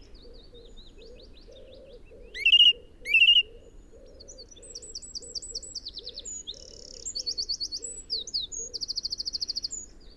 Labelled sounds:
Song Thrush (Turdus philomelos)
- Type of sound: song